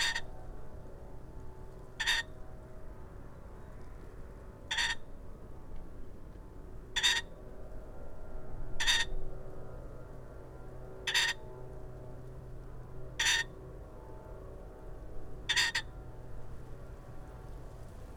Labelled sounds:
Common Pheasant (Phasianus colchicus)
- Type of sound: call